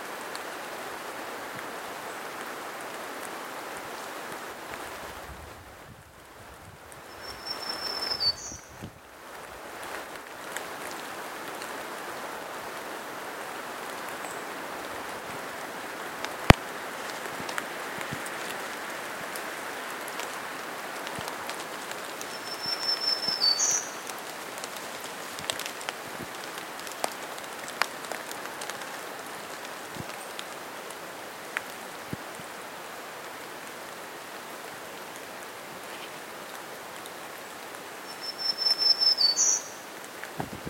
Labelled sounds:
Black-throated Green Warbler (Setophaga virens)
- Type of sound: song